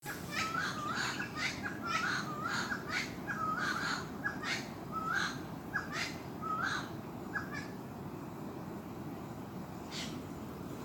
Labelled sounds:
Helmeted Friarbird (Philemon buceroides)
- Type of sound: song
- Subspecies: gordoni
- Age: adult
- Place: Muirhead, City of Darwin, Northern Territory, Australia
- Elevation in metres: 20
- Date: 2023-01-17 17:37
- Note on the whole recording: singing in mangroves